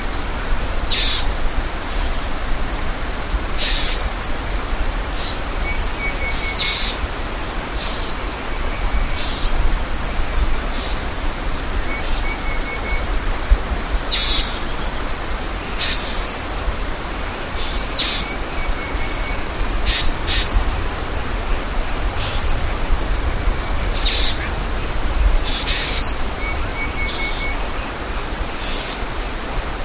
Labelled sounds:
Hair-crested Drongo (Dicrurus hottentottus)
- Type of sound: call